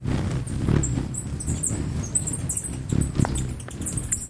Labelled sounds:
Buff-tailed Coronet (Boissonneaua flavescens)
- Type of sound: flight call
- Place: Azulita area Merida, Venezuela
- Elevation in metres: 2500
- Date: 2010-01-15 00:00